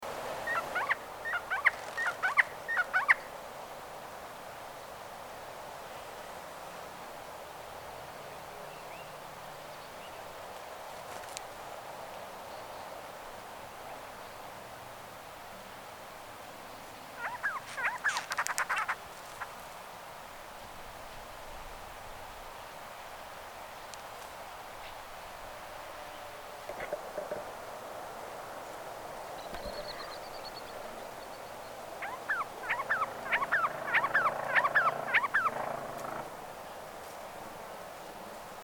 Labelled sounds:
Spotted Wren (Campylorhynchus gularis)
- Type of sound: call
- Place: lower NE slope Volcan de Fuego, Jalisco, Mexico
- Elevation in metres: 1800
- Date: 2015-04-06 16:08